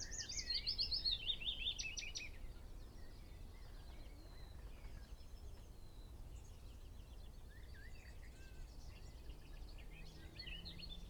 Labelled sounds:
Willow Warbler (Phylloscopus trochilus)
- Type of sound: song